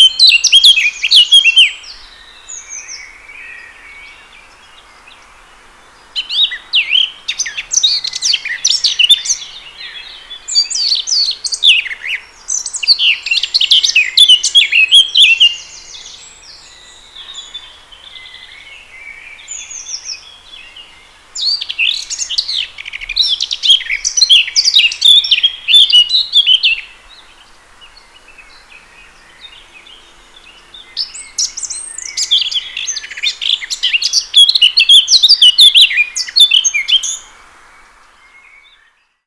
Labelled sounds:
Eurasian Blackcap (Sylvia atricapilla)
- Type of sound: song